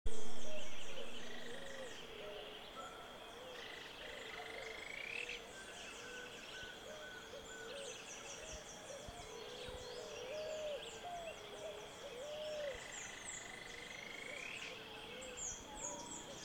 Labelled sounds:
Yellow Tyrannulet (Capsiempis flaveola)
- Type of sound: song
- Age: adult
- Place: Foz do Iguaçu, Foz do Iguaçu, Paraná, Brazil
- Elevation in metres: 180
- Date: 2020-09-20 06:34